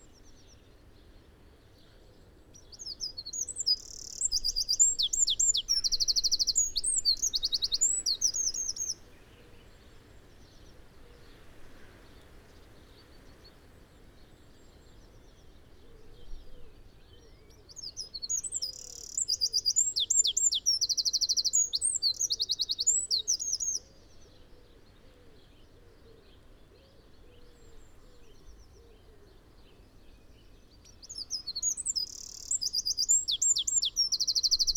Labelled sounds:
Eurasian Wren (Troglodytes troglodytes)
- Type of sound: song
- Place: Ryedale District (near Helperthorpe), North Yorkshire, England, United Kingdom
- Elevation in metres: 80
- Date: 2022-04-22 05:57